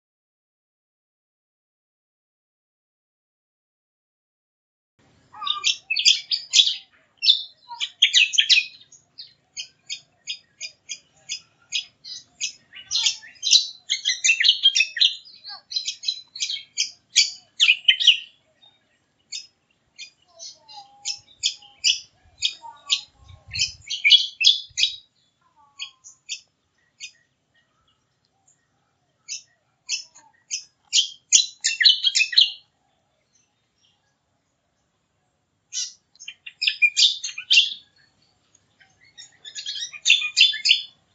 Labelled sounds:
Indonesian Honeyeater (Lichmera limbata)
- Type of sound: song
- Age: adult
- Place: Secret Bay, Gilimanuk, Jembrana, Bali, Indonesia
- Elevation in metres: 0
- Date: 2022-12-12 10:00